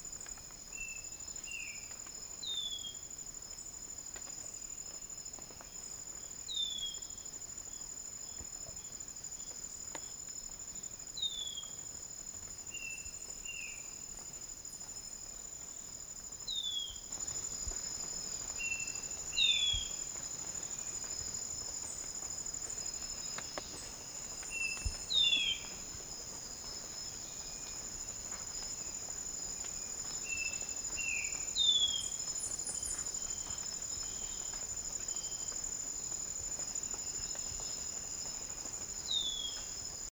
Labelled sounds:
Tawny-faced Gnatwren (Microbates cinereiventris)
- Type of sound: song